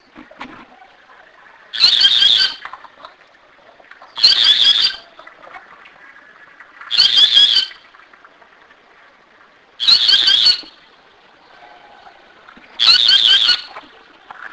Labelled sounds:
Boat-billed Flycatcher (Megarynchus pitangua)
- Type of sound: song
- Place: Altamira Edo Barinas, Venezuela
- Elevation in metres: 900